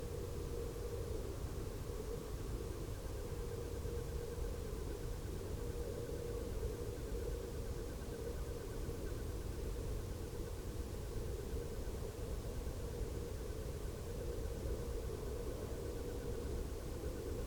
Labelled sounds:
Common Goldeneye (Bucephala clangula)
- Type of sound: flight call
- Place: Tjele, Viborg Municipality, Central Denmark Region, Denmark
- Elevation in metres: 10
- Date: 2024-03-07 21:00